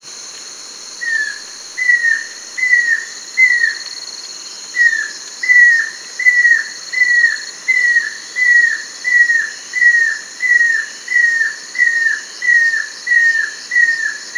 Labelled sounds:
Black-throated Wren-Babbler (Turdinus atrigularis)
- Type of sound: song
- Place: Borneo Rainforest Lodge, Danum Valley, Sabah, Borneo, Malaysia
- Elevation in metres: 150
- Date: 2013-12-25 07:10